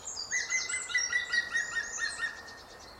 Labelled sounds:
European Green Woodpecker (Picus viridis)
- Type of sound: song
- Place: Dommelplantsoen, Eindhoven, Noord-Brabant, Netherlands
- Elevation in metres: 20
- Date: 2022-04-18 09:28